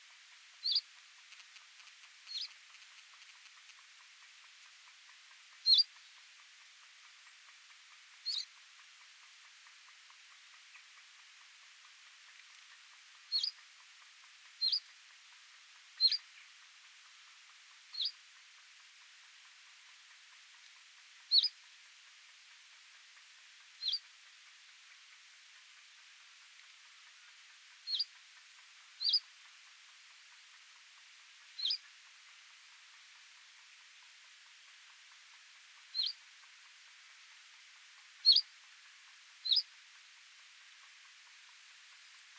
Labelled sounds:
Common Chiffchaff (Phylloscopus collybita)
- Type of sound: call